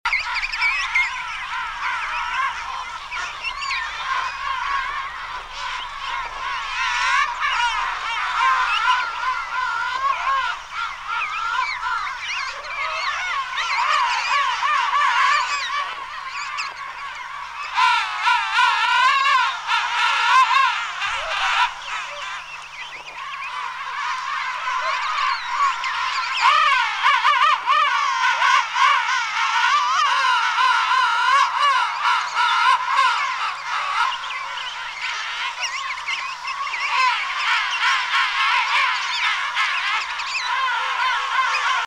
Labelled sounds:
King Penguin (Aptenodytes patagonicus)
- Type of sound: colony
- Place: Macquarie Island, Australia
- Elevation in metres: 1
- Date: 2000-11-29